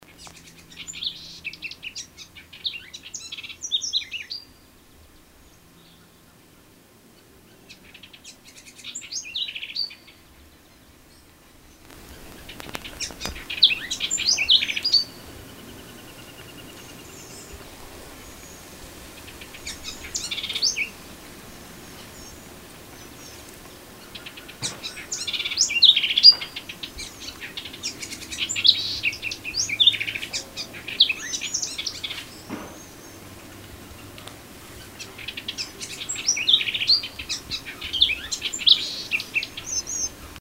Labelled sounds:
House Wren (Troglodytes aedon)
- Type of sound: song
- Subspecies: intermedius
- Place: Guatemala Finca El Pilar, San Cristobal El Bajo, Sacatepequez, Guatemala
- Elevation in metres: 1700
- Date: 2013-03-04 06:30